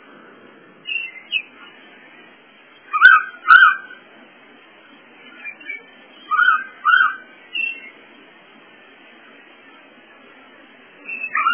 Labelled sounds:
Mangrove Pitta (Pitta megarhyncha)
- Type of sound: song